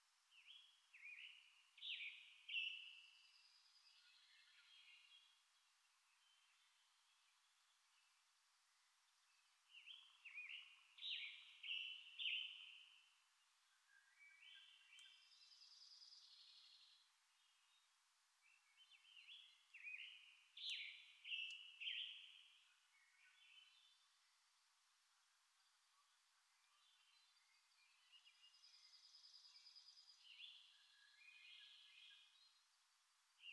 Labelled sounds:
Western Tanager (Piranga ludoviciana)
- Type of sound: song
- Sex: male
- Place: Upper Liard, Yukon, Canada
- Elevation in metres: 700
- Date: 2022-06-21 05:15